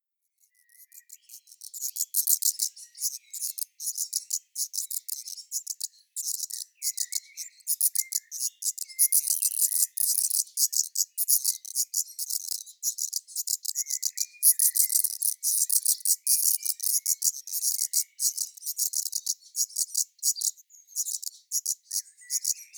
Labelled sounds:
Black Redstart (Phoenicurus ochruros)
- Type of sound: begging call
- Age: juvenile
- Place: Essen-Werden, Ruhrgebiet, Nordrhein-Westfalen, Germany
- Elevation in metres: 60
- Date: 2016-06-05 06:00